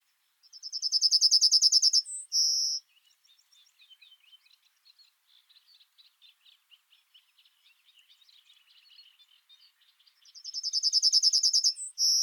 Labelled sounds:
Yellowhammer (Emberiza citrinella)
- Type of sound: song
- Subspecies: citrinella
- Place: Neeracherried ZH, Switzerland
- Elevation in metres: 410
- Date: 2010-05-23
- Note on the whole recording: Male, adult, singing from perch